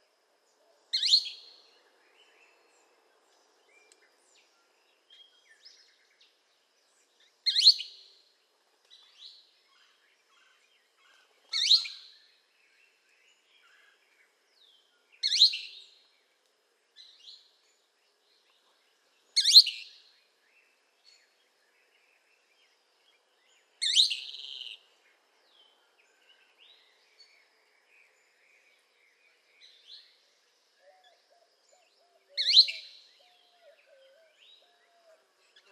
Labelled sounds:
Thick-billed Kingbird (Tyrannus crassirostris)
- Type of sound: call